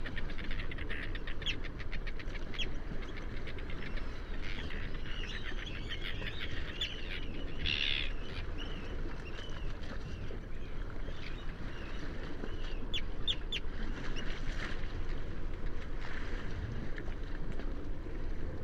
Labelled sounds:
Arctic Tern (Sterna paradisaea)
- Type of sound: call
- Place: Landsort, Sweden
- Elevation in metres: 2
- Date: 2012-05-05
- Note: Calls from small breeding colony